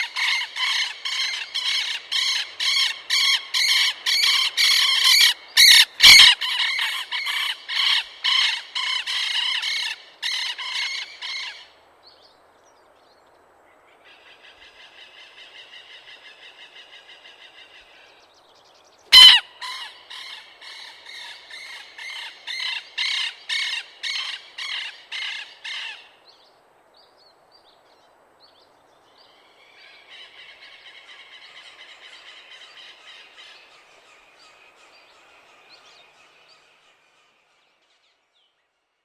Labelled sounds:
Southern Lapwing (Vanellus chilensis)